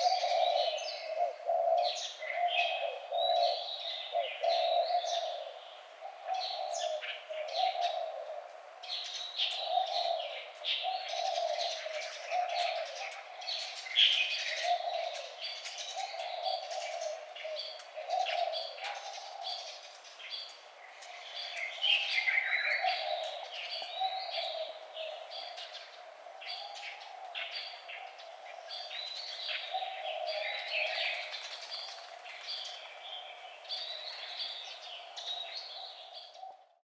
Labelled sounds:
Spotted Dove (Spilopelia chinensis)